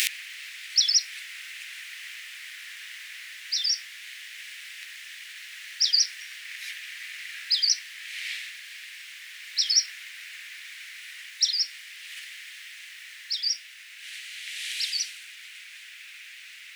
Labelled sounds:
Hume's Leaf Warbler (Phylloscopus humei)
- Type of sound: call
- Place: King's Lynn and West Norfolk District (near Brancaster), Norfolk, England, United Kingdom
- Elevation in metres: 0
- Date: 2022-12-02 12:00